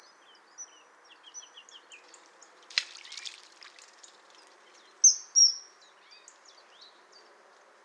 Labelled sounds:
Common Kingfisher (Alcedo atthis)
- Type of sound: flight call
- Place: Herblay, Val-d'Oise, Île-de-France, France
- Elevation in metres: 20
- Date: 2021-12-19 09:00